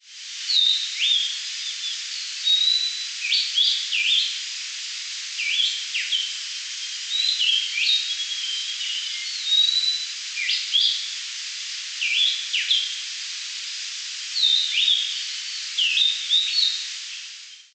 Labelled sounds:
White-vented Whistler (Pachycephala homeyeri)
- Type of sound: song
- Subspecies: winchelli
- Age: adult
- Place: Mt Kanla-on, Negros, Philippines
- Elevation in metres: 1600
- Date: 2012-03-14 08:00